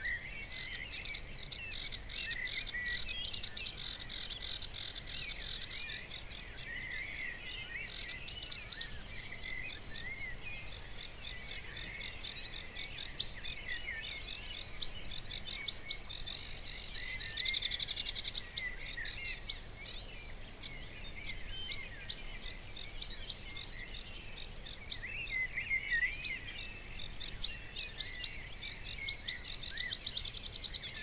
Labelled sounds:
Sedge Warbler (Acrocephalus schoenobaenus)
- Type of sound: song